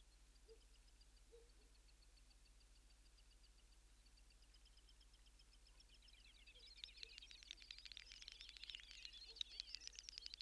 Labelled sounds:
Great Snipe (Gallinago media)